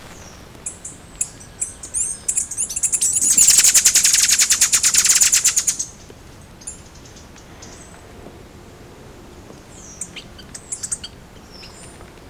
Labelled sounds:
Black-eared Hemispingus (Sphenopsis melanotis)
- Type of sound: call, song
- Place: Parque Natural Chicaque, Colombia
- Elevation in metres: 2100
- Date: 2016-04-01 08:30